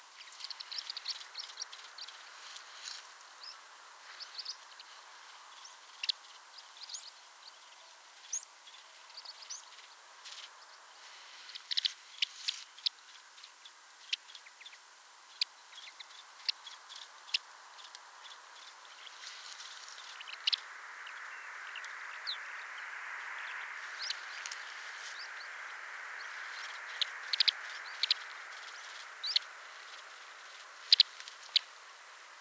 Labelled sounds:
Lapland Longspur (Calcarius lapponicus)
- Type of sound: call, flight call
- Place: Baie d'Authie, France
- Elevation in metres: 0
- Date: 2018-12-28 09:30